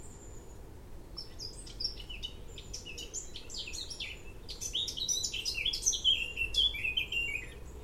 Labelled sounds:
Eurasian Blackcap (Sylvia atricapilla)
- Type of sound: song
- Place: Crawfordsburn, North Down, Northern Ireland, United Kingdom
- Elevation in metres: 40
- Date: 2014-05-05 08:00
- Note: Song burst from an unseen Blackcap. Typical is a hesitant beginning - as though practicing the set of notes - and then rising to give a louder 'word perfect' finale before suddenly stopping (comparable to running out of credit on a mobile telephone). Often the rush of speed to the song's climax is akin to the way a saucepan of milk rapidly comes to the boil. Another Co. Down recording shows all the same qualities: XC184192